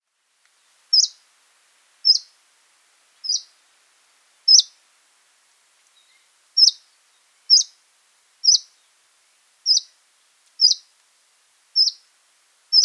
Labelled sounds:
Canary Islands Chiffchaff (Phylloscopus canariensis)
- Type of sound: call
- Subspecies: canariensis
- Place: Isla de la Gomera (near San Sebastián de La Gomera), Santa Cruz de Tenerife, Canarias, Spain
- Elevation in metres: 1200
- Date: 2015-02-22 17:00